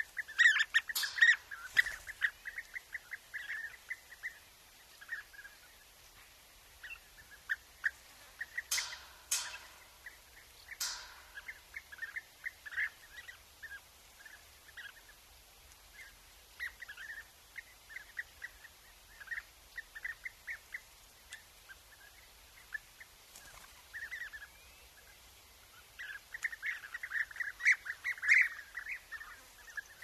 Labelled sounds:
European Bee-eater (Merops apiaster)